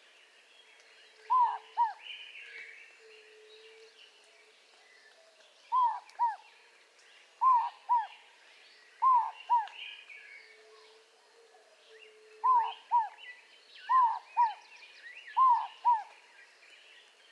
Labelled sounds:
Inca Dove (Columbina inca)
- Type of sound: song